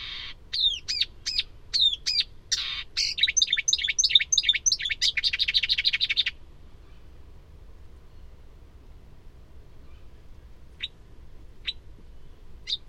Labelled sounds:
Marsh Warbler (Acrocephalus palustris)